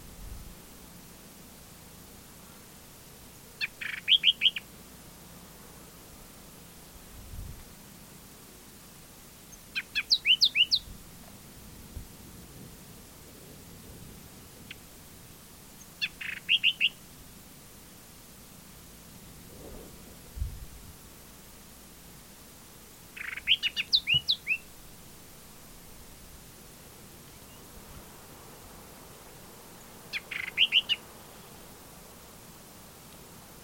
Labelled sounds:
Chestnut-vented Warbler (Curruca subcoerulea)
- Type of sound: call